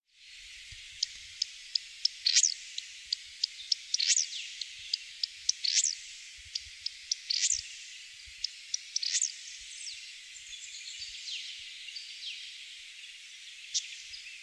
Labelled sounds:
Short-tailed Field Tyrant (Muscigralla brevicauda)
- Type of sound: song
- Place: Lomas de Lachay, Lima, Peru
- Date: 2008-07-23 09:00
- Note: ID certainty 100%. (Archiv. tape 531 side A track 35 seq. A)